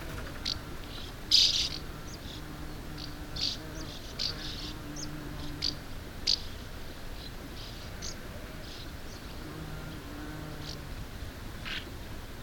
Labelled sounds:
Sand Martin (Riparia riparia)